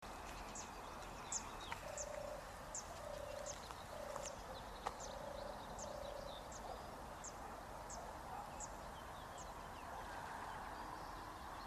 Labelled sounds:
European Turtle Dove (Streptopelia turtur)
- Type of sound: song
- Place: Sítio de Cabanas, São Vicente, Braga, Braga, Portugal
- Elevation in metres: 150
- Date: 2019-05-17 08:55